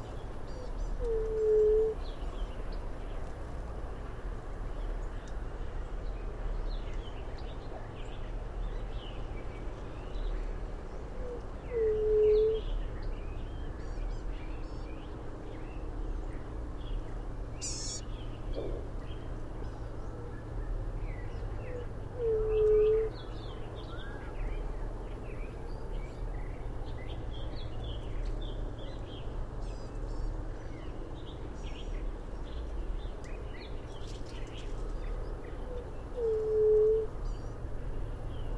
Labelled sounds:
White-tipped Dove (Leptotila verreauxi)
- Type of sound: song